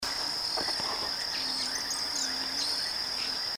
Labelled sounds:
Vaux's Swift (Chaetura vauxi)
- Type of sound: call
- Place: Rio Bravo Research Area, Orange Walk Dist., Belize
- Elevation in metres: 100
- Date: 1994-03-01
- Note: One call from overflying individual